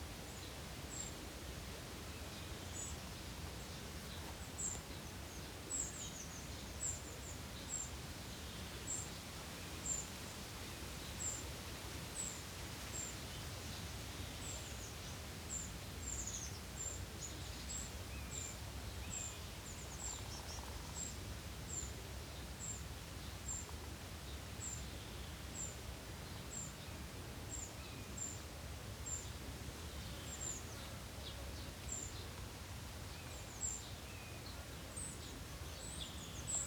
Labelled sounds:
Eurasian Wren (Troglodytes troglodytes)
- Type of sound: begging call